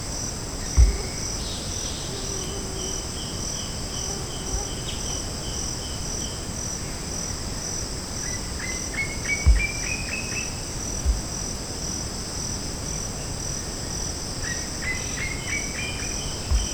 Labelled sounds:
Black Antbird (Cercomacroides serva)
- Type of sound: song